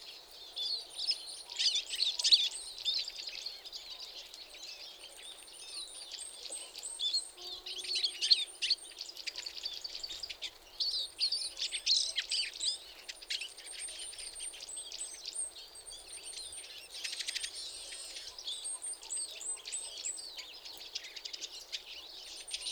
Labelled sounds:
Eurasian Siskin (Spinus spinus)